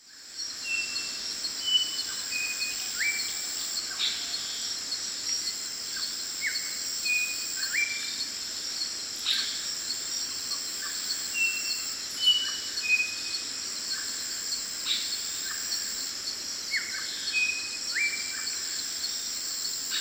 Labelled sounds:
Grey Whistler (Pachycephala simplex)
- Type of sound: song
- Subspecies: peninsulae
- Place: Stewart Creek Valley, Queensland, Australia
- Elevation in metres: 20
- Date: 2013-11-21 05:30